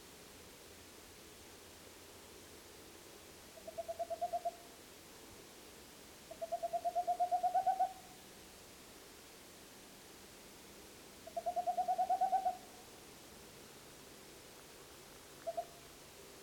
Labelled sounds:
Boreal Owl (Aegolius funereus)
- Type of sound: song